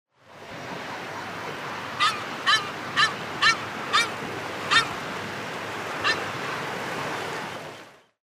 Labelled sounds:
Heermann's Gull (Larus heermanni)
- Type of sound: call
- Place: La Jolla Cove, San Diego County, California, United States
- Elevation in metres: 10
- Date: 2017-01-09 06:38
- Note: adult, a dozen on the rocks by the ocean with dozens of Brandt's Cormorants